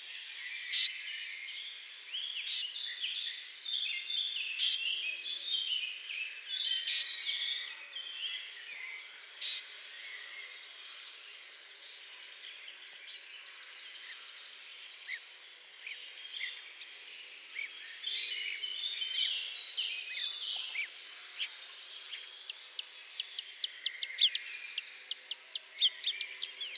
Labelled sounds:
Marsh Warbler (Acrocephalus palustris)